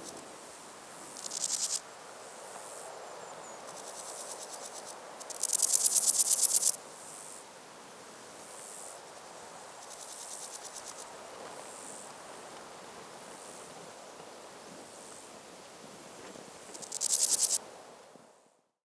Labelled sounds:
Chorthippus binotatus
- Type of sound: calling song